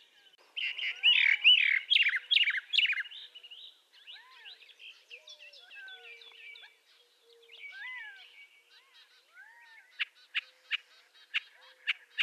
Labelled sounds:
Northern Mockingbird (Mimus polyglottos)